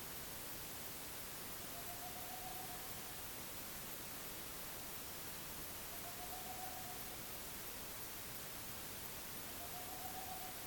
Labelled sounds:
Boreal Owl (Aegolius funereus)